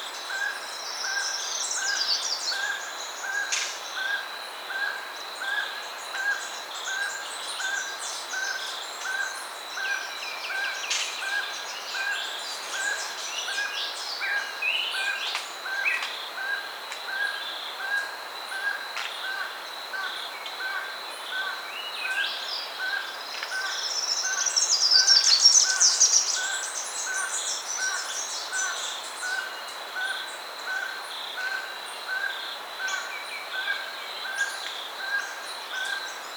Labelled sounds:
Crimson-rumped Toucanet (Aulacorhynchus haematopygus)
- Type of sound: song